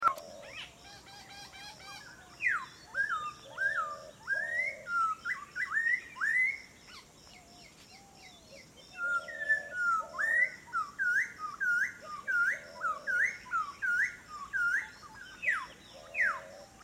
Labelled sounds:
Chestnut-backed Laughingthrush (Pterorhinus nuchalis)
- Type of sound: song
- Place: Digboi Oil Field, Assam, India
- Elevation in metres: 180
- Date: 2019-04-13 07:14